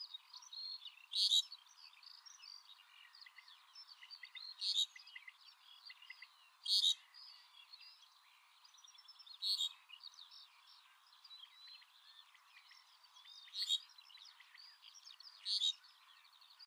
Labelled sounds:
Corn Bunting (Emberiza calandra)
- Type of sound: call
- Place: Dahme-Spreewald (near Heidesee), Brandenburg, Germany
- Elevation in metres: 40
- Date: 2020-05-29 05:31